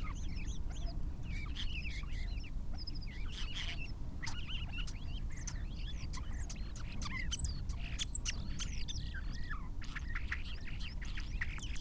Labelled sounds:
Common Starling (Sturnus vulgaris)